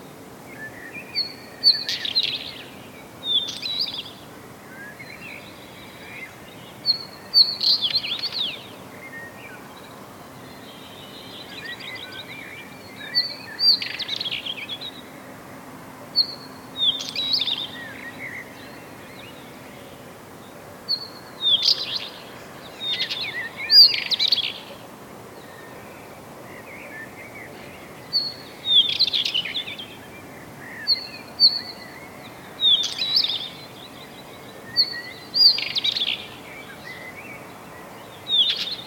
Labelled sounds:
Northern Wheatear (Oenanthe oenanthe)
- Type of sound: song